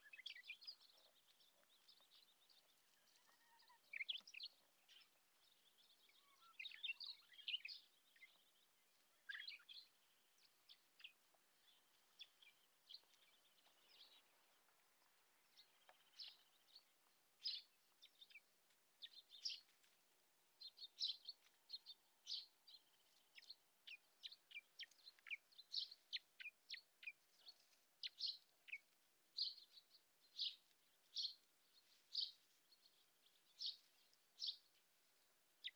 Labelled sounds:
Manchurian Bush Warbler (Horornis canturians)
- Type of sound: song